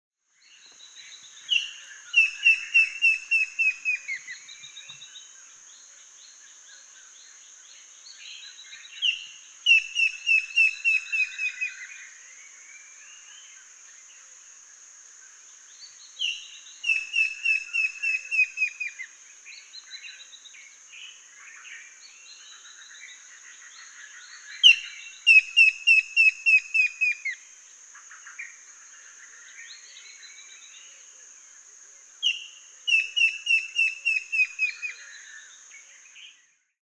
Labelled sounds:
Blue-breasted Kingfisher (Halcyon malimbica)
- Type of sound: song
- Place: Mad Man's crossing, Jimbe drainage, North-western province, Zambia
- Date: 2019-09-22 05:45